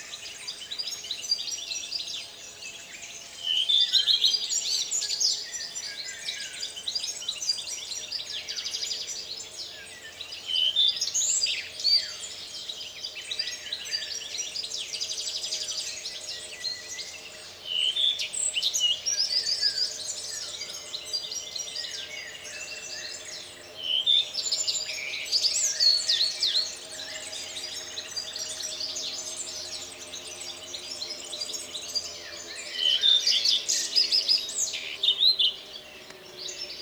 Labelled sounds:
Common Redstart (Phoenicurus phoenicurus)
- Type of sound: song